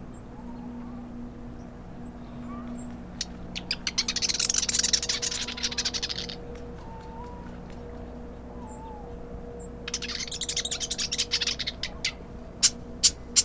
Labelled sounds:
Marsh Wren (Cistothorus palustris)
- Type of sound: juvenile male Recorded on a Marantz PMD661 recorder using a Sennheiser ME66 microphone. playback-used:no